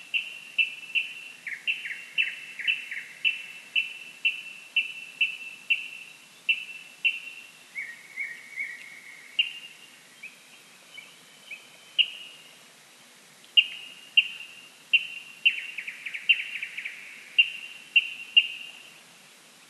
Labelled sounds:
Water Rail (Rallus aquaticus)
- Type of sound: song